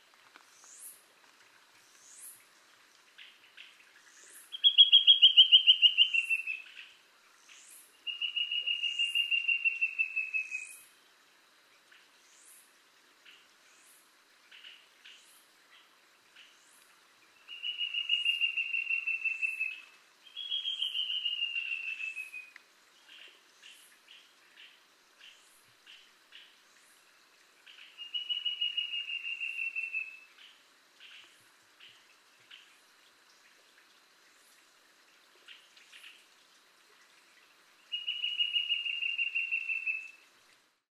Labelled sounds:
Western Fire-eye (Pyriglena maura)